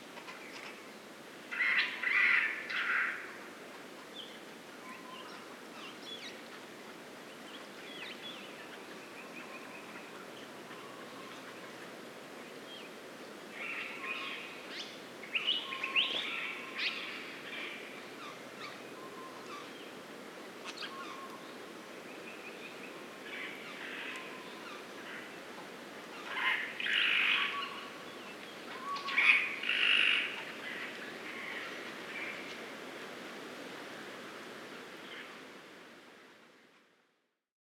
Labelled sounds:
White-browed Babbler (Pomatostomus superciliosus)
- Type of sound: call